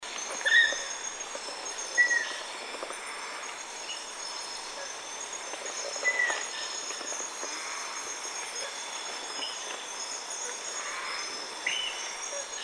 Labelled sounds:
Wallace's Owlet-nightjar (Aegotheles wallacii)
- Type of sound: call
- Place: Kwatu Lodge (clearing location), Ketu River (Elevala River tributary), Western Province, Papua New Guinea
- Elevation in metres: 40
- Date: 2015-07-25 19:28